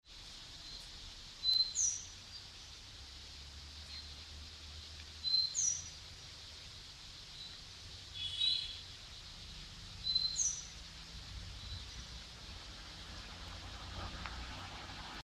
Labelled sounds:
Large-billed Leaf Warbler (Phylloscopus magnirostris)
- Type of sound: call
- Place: Kodaikanal, Dindigul, Tamil Nadu, India
- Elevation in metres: 2100
- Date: 2017-12-06 11:00